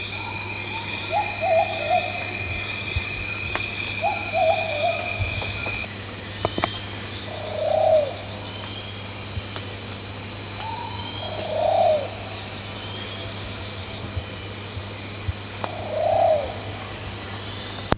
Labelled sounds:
Plumbeous Pigeon (Patagioenas plumbea)
- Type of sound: call
- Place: Cocha Cashu Biological Station, Manu National Park, Peru
- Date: 2001-09-28
- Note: Recording (but not sound of interest) edited. two songs before playback followed by three calls after playback. Habitat: Evergreen lowland forest, Flood plain forest. Ref: CC11B491